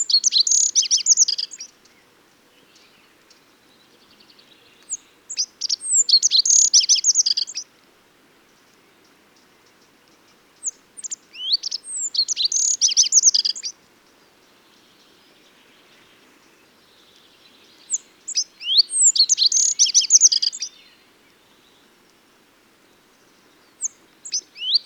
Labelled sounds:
Rock Bunting (Emberiza cia)
- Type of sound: song